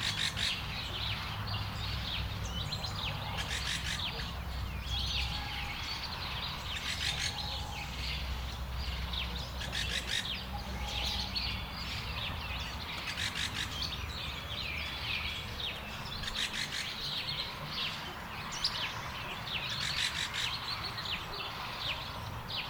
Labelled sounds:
Cardinal Woodpecker (Dendropicos fuscescens)
- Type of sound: call